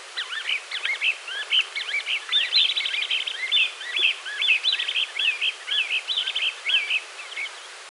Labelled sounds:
Chapada Flycatcher (Guyramemua affine)
- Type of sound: song
- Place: nascente ribeirão Monte Santo, Rio Sono, Tocantins, Brazil
- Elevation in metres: 300
- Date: 2016-08-27 17:00